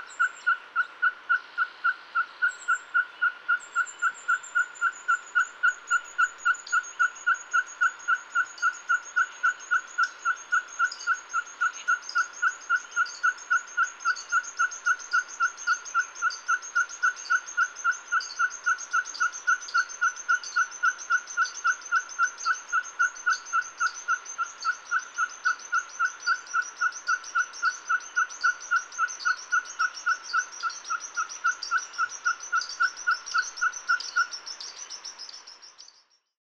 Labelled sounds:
Austral Pygmy Owl (Glaucidium nana)
- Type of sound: song